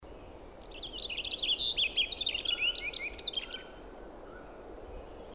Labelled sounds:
Cassin's Finch (Haemorhous cassinii)
- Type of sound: song
- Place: Observatorio area, Sierra San Pedro Martir, Baja California, Mexico
- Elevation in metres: 2500
- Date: 2006-05-10 16:20